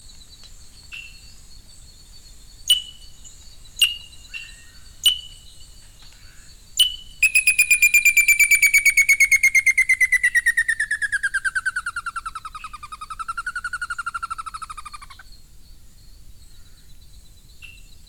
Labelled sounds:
Slaty Bristlefront (Merulaxis ater)